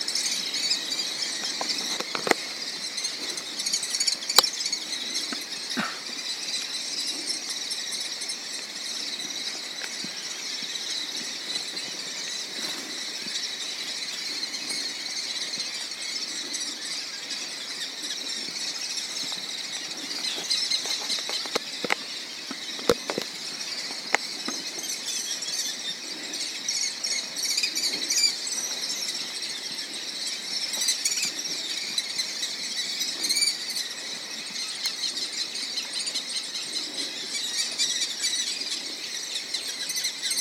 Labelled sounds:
Amur Falcon (Falco amurensis)